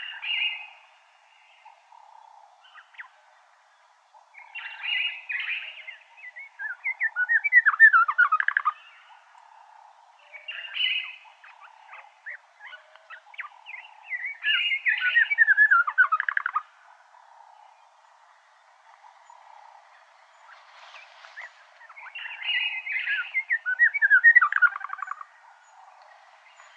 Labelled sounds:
Rockrunner (Achaetops pycnopygius)
- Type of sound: song